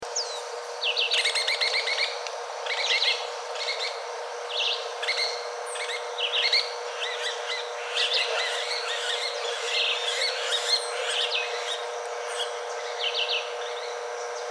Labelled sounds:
Yellow-fronted Woodpecker (Melanerpes flavifrons)
- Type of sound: call
- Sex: female, male
- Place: Serra do Mar State Park. Caraguatatuba., Brazil
- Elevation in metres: 170
- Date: 2014-12-26 08:30